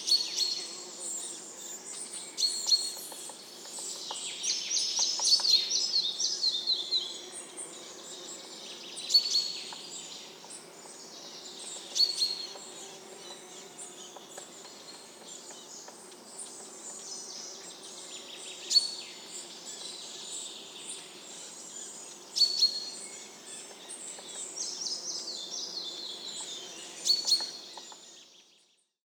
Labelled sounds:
Common Chaffinch (Fringilla coelebs)